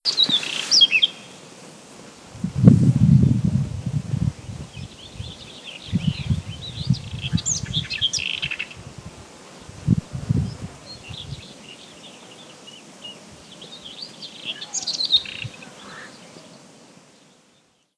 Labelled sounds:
White-throated Robin (Irania gutturalis)
- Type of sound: song
- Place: Aman Kutan, Kashkadarya Province, Uzbekistan
- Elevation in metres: 1600
- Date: 2015-05-25 09:30